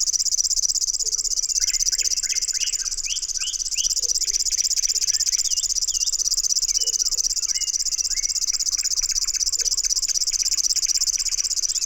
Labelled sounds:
River Warbler (Locustella fluviatilis)
- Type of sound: song